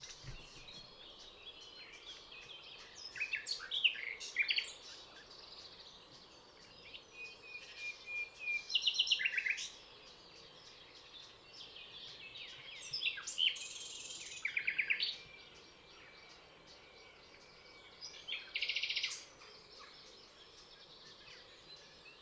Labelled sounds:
Common Nightingale (Luscinia megarhynchos)
- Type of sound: song
- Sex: male
- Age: adult
- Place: Great Britain (near Sandy), Central Bedfordshire, England, United Kingdom
- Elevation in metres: 30
- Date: 2020-05-03 07:30